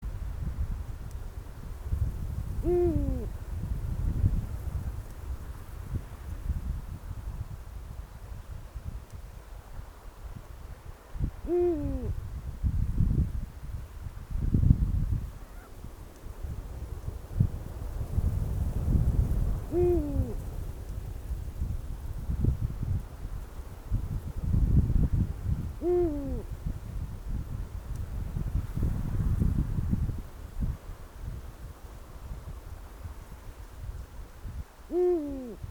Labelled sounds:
Eurasian Eagle-Owl (Bubo bubo)
- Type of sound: song
- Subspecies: ruthenus
- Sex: male
- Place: Ivan'kovo-Lenino, Sursky District, Ulyanovskaya oblast', Russian Federation
- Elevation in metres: 110
- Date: 2021-04-07 03:00